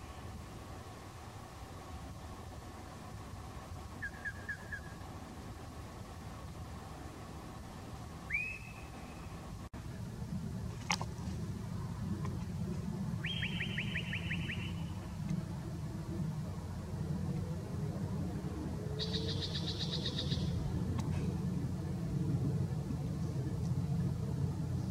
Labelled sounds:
Yellow-breasted Chat (Icteria virens)